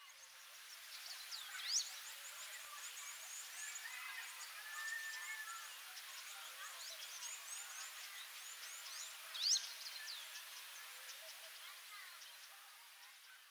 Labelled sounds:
Pygmy Sunbird (Hedydipna platura)
- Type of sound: call
- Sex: male
- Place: Campement Kangaba, Koulikoro, Mali
- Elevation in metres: 400
- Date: 2016-01-10 10:30
- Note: Single male calling twice (start of recording and 0:09) while feeding in a flowering Kapok tree